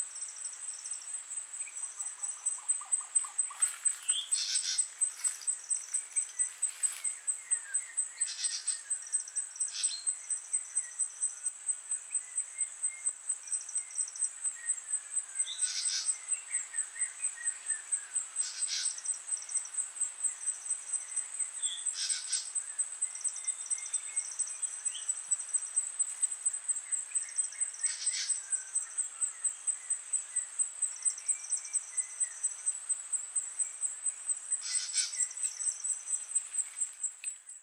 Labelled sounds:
Western Square-tailed Drongo (Dicrurus occidentalis)
- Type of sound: call